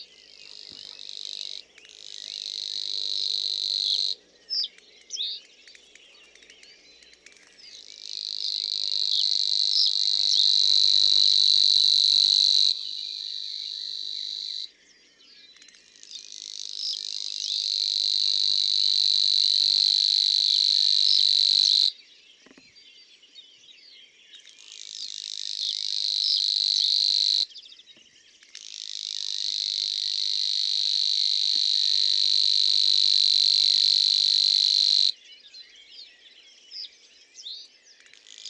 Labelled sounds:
Savi's Warbler (Locustella luscinioides)
- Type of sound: call, song
- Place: Gif-sur-Yvette, Essonne, Île-de-France, France
- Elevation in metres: 70
- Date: 2020-06-20 05:00